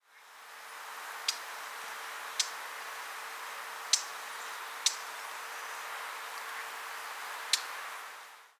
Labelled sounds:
Lesser Whitethroat (Curruca curruca)
- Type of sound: call
- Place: Tychy, Tychy, śląskie, Poland
- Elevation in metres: 260
- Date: 2019-07-11 20:20
- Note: Industrial water reservoirs, high pass filter 2000Hz 12 dB, ZOOM H1n